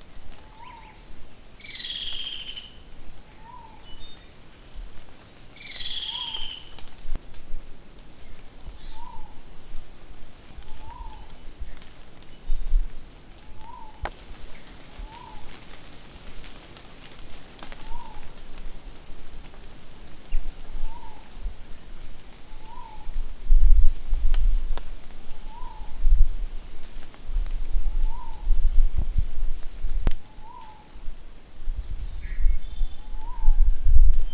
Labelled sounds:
Tuxtla Quail-Dove (Zentrygon carrikeri)
- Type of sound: song